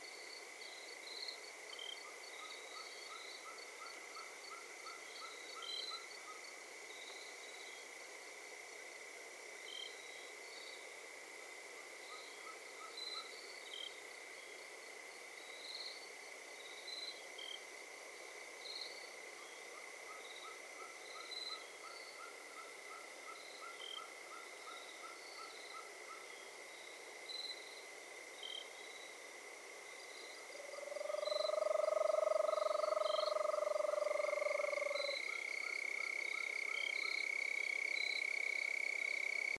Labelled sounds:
Eastern Screech Owl (Megascops asio)
- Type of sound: song